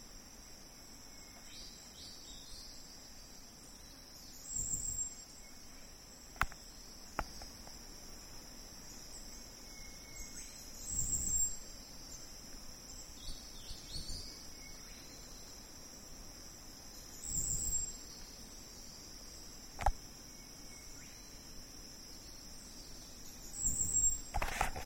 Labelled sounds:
Sulawesi Bush Warbler (Locustella castanea)